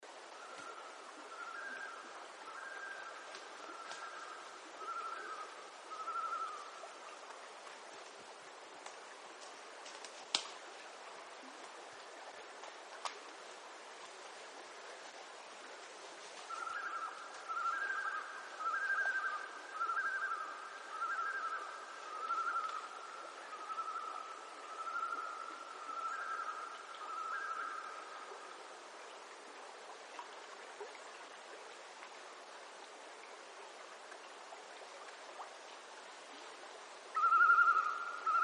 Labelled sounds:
Common Loon (Gavia immer)
- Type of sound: call
- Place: Wolf Creek, Denali National Preserve, AK, United States
- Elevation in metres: 290
- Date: 2015-07-10 06:18